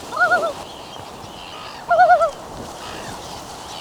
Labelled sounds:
Common Loon (Gavia immer)
- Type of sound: call
- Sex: female
- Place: Northeastern Region, Iceland
- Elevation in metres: 40
- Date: 2018-07-27 06:00